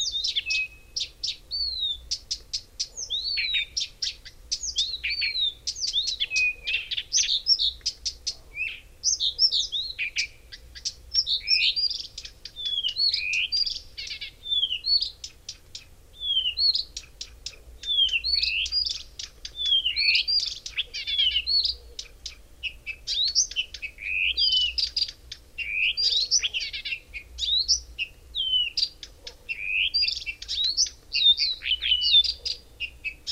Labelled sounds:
Blyth's Reed Warbler (Acrocephalus dumetorum)